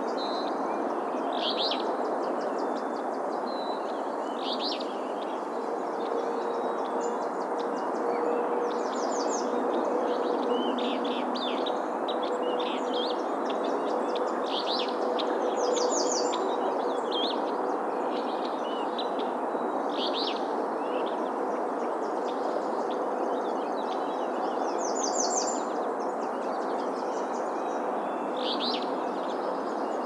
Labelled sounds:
Alder Flycatcher (Empidonax alnorum)